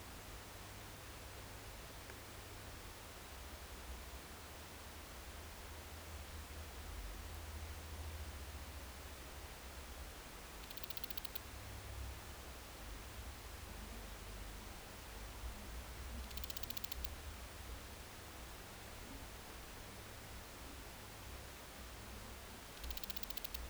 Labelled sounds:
Andros Bright Bush-cricket (Poecilimon klausgerhardi)
- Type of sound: calling song